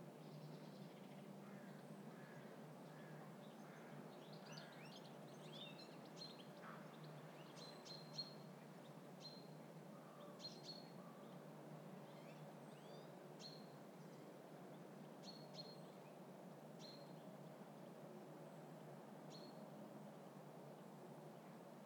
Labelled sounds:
Common Chaffinch (Fringilla coelebs)
- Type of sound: call